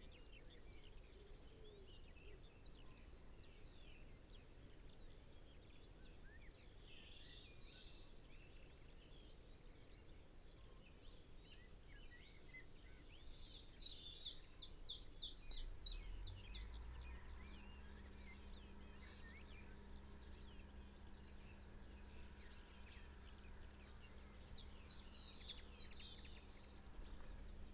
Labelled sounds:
Common Chiffchaff (Phylloscopus collybita)
- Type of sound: song